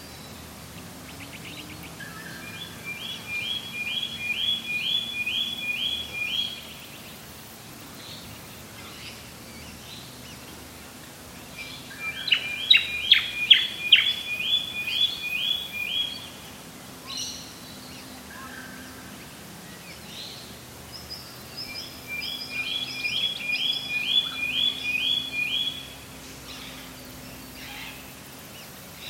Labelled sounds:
Spotted Quail-thrush (Cinclosoma punctatum)
- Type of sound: song
- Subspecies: punctatum
- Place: Kobble Creek, Queensland, Australia
- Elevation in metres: 120
- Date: 2013-08-14 12:00
- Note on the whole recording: Male 'singing' close the house, no other birds (of this species) were seen but another might have around, a contact call was heard but was difficult to locate